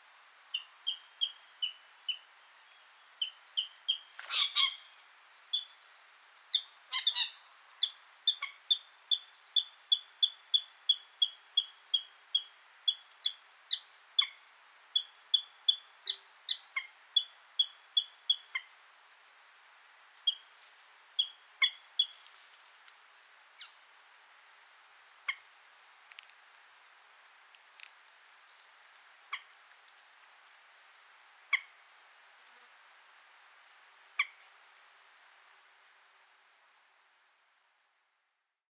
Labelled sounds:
Water Rail (Rallus aquaticus)
- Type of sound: call